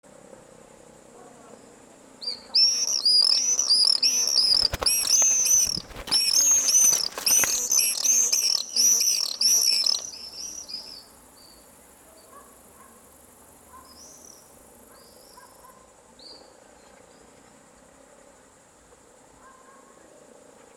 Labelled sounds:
Common Swift (Apus apus)
- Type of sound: call
- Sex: female
- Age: adult
- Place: Kozlovskiy rayon, Chuvashia, Russian Federation
- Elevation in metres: 50
- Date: 2015-07-17 17:00